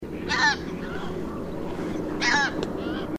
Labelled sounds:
Audouin's Gull (Ichthyaetus audouinii)
- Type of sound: flight call
- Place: Embut, Delta de l'Ebre, Catalunya, Spain
- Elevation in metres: 20
- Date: 2012-04-01 08:20
- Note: two birds in flight